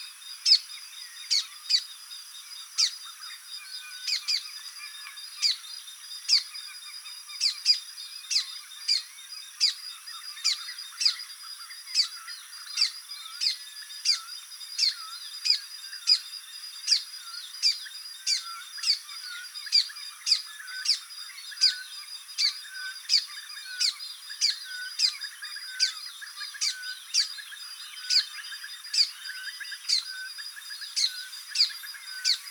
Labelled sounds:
Olive-bellied Sunbird (Cinnyris chloropygius)
- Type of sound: call
- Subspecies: orphogaster
- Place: Ngogo Research Camp, Kibale National Park, Kabarole, Western Region, Uganda
- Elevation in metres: 1400
- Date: 2013-03-06 07:00
- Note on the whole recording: Same individual as XC137081, but after playback of that recording